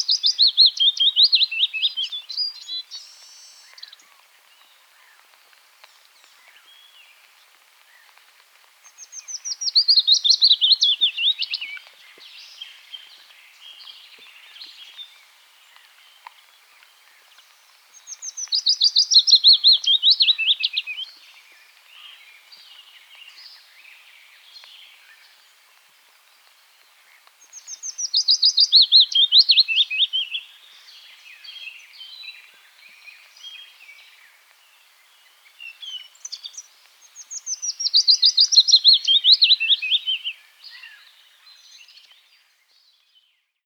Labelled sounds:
Willow Warbler (Phylloscopus trochilus)
- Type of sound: song